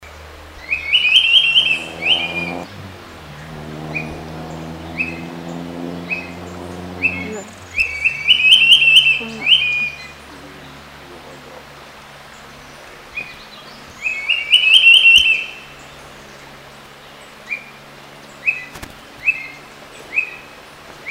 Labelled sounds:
Bright-rumped Attila (Attila spadiceus)
- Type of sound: song
- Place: Estación Biológica Las Cruces, San Vito de Coto Brus, Puntarenas, Costa Rica
- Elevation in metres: 1100
- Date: 2014-01-24 07:00